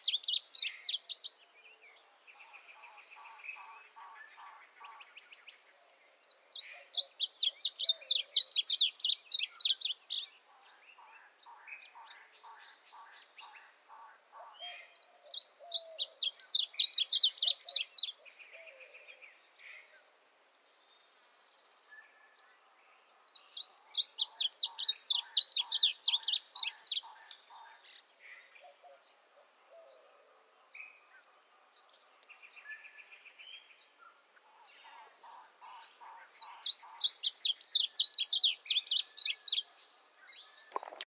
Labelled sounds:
Varied Bunting (Passerina versicolor)
- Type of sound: song